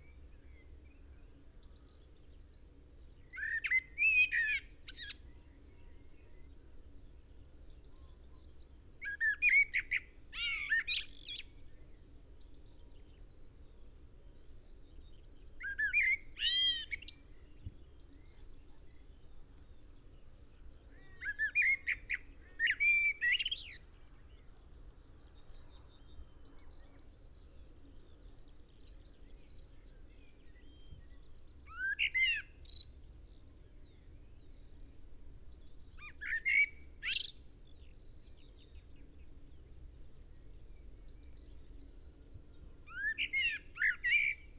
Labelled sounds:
Common Blackbird (Turdus merula)
- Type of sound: song